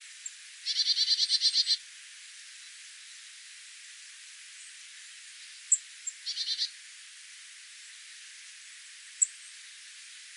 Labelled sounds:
Marsh Tit (Poecile palustris)
- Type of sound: call
- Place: Siebentischwald, Augsburg, Bavarian Swabia, Bavaria, Germany
- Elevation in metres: 500
- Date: 2014-12-16 09:00